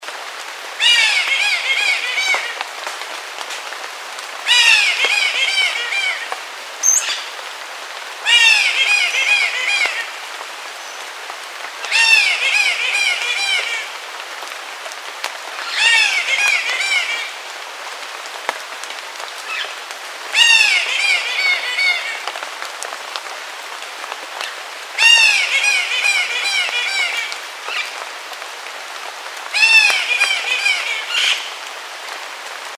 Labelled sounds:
White-capped Parrot (Pionus seniloides)
- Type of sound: call
- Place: Tandayapa Bird Lodge, Tandayapa Valley, Pichincha, Ecuador
- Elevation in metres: 1800
- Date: 2001-02-23 10:00
- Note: Perched. Loud calls from one individual. Another faint one in bg giving different call